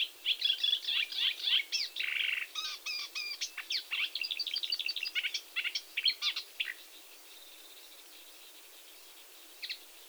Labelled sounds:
Marsh Warbler (Acrocephalus palustris)
- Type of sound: song